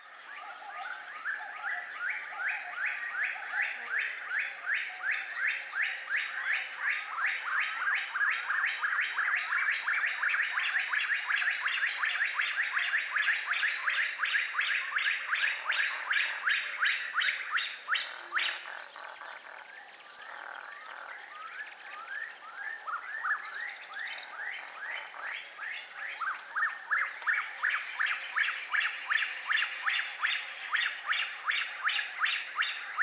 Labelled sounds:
Stone Partridge (Ptilopachus petrosus)
- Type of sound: song
- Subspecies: petrosus
- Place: Forêt de Sangako, Toubacouta, Senegal
- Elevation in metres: 20
- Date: 2019-12-25 09:30